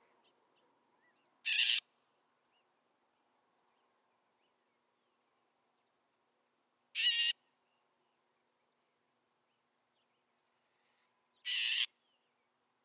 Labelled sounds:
Loggerhead Shrike (Lanius ludovicianus)